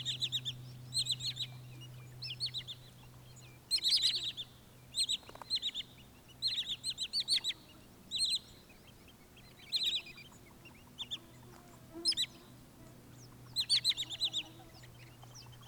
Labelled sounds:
Wood Sandpiper (Tringa glareola)